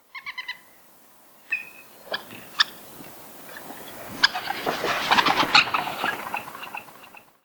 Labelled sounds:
Bar-tailed Godwit (Limosa lapponica)
- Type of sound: call
- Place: Piesjänkä, Utsjoki, Lapland, Finland
- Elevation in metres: 340
- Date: 2012-06-04 07:00